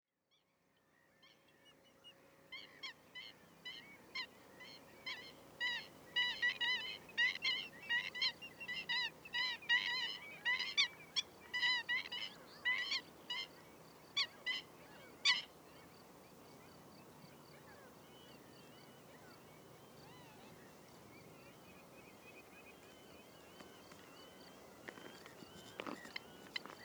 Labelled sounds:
Black-winged Stilt (Himantopus himantopus)
- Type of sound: call
- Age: adult
- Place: Daviaud - Lim011, France
- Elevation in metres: 0
- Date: 2023-04-19 17:30